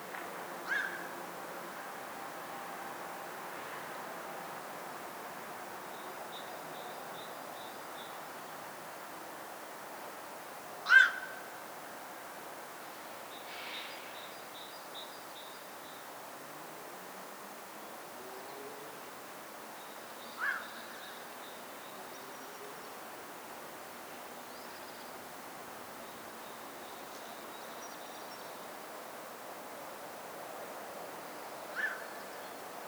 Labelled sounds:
Black-crowned Night Heron (Nycticorax nycticorax)
- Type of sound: nocturnal flight call
- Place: Arles centre - Elie Giraud, France
- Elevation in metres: 10
- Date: 2023-03-30 05:40